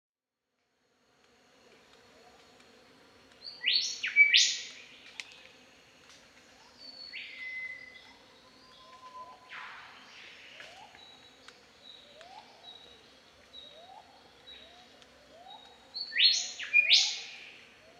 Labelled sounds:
Australian Golden Whistler (Pachycephala pectoralis)
- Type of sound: song
- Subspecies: pectoralis
- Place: Wooroonooran, Tablelands Regional, Queensland, Australia
- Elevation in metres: 750
- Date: 2018-08-25 08:00